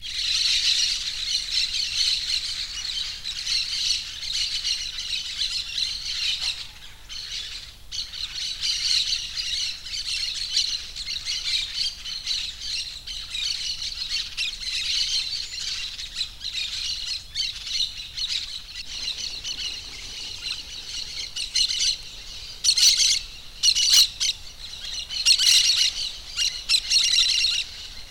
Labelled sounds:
Yellow-chevroned Parakeet (Brotogeris chiriri)
- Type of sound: call
- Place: Serra da Canastra, Minas Gerais, Brazil
- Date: 2004-08-02 06:30
- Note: ID certainty 100%. (Archiv. tape 329 side A track 19 seq. A)